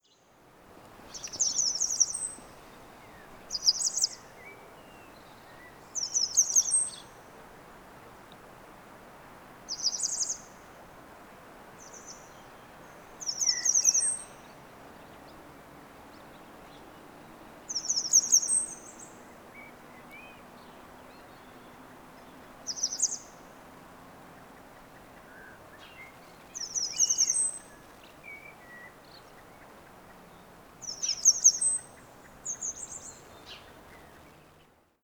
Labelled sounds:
Grey Wagtail (Motacilla cinerea)
- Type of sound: song
- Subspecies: patriciae
- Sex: male
- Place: Azores, Portugal
- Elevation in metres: 550
- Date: 2015-07-06 20:00